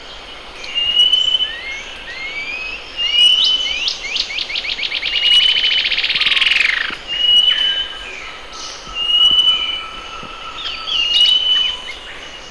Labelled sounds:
Cinereous Antshrike (Thamnomanes caesius)
- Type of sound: song
- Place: Lower Rio Caura area, Bolivar, Venezuela
- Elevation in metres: 50
- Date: 1997-03-25 10:00
- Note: ID certainty 100%. (Archiv. tape 57 side B track 32 seq. A)